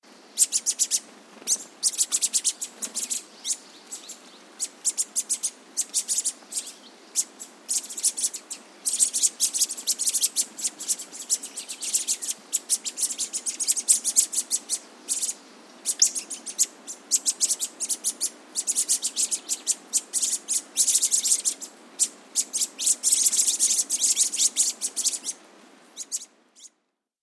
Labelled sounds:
Green-headed Tanager (Tangara seledon)
- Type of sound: call
- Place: Parque do Zizo, Sao Paulo State, Brazil
- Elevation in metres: 700
- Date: 2016-09-06 09:00
- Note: 2-3 birds at a feeder